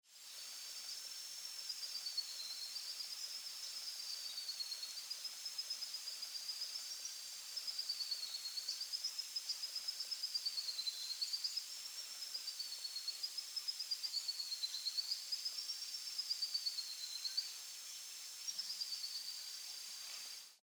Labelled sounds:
Blue-headed Sunbird (Cyanomitra alinae)
- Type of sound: song
- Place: Mgahinga National Park, Kisoro, Uganda
- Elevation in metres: 2400
- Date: 2015-02-24 14:45
- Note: Habitat: primary montane forest, bamboo forest